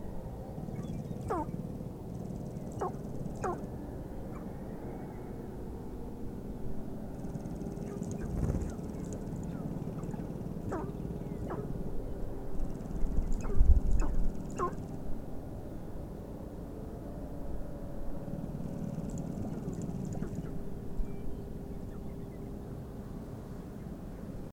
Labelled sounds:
Sharp-tailed Grouse (Tympanuchus phasianellus)